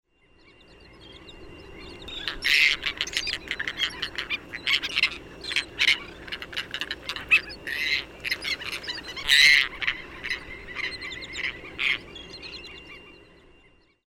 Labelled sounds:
Royal Tern (Thalasseus maximus)
- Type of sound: call, contact calls
- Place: Guayas: "Ecuasal", near Salinas, Santa Elena Peninsula, Ecuador
- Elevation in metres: 10